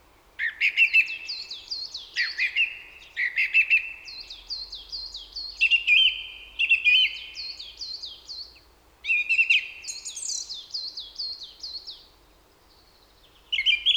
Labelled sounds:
Song Thrush (Turdus philomelos)
- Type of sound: song